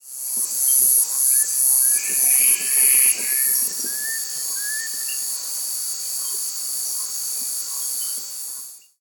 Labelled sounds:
Uniform Crake (Amaurolimnas concolor)
- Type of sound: song
- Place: Roura, Beauséjour, French Guiana
- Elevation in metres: 110
- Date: 2022-06-27 19:30